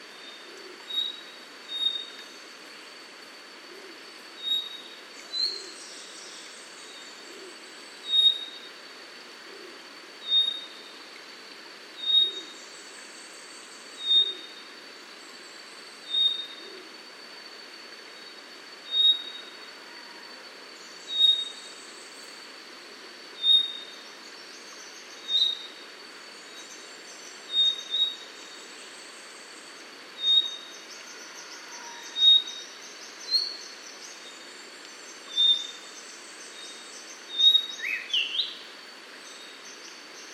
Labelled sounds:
White-vented Whistler (Pachycephala homeyeri)
- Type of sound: song
- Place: San Agustin, Romblon, MIMAROPA, Philippines
- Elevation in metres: 70
- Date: 2017-06-03 07:30